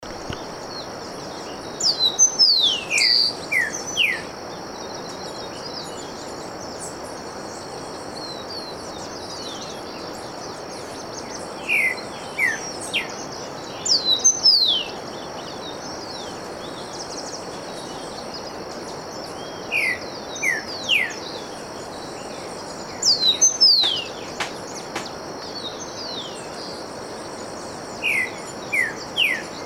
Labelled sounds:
Rufous-collared Sparrow (Zonotrichia capensis)
- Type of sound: song
- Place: Parque Arqueologico San Agustin, Colombia
- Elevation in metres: 1700
- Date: 2016-08-09 07:30